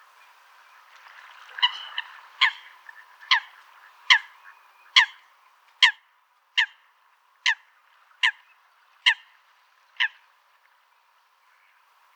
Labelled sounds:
Eurasian Coot (Fulica atra)
- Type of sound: call
- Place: Via Tiglio Trattoria (near Dogana di Tiglio), Provincia di Pisa, Toscana, Italy
- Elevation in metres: 10
- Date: 2014-12-30 12:00